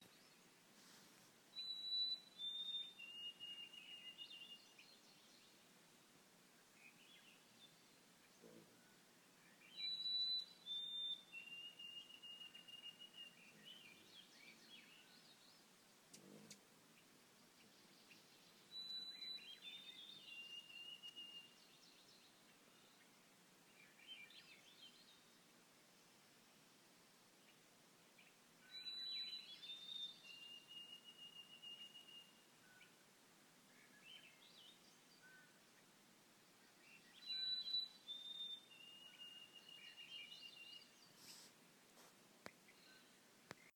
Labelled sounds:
White-throated Sparrow (Zonotrichia albicollis)
- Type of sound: song
- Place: Fraser-Fort George, British Columbia, Canada
- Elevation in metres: 600
- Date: 2016-07-10 10:00
- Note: For WTSP project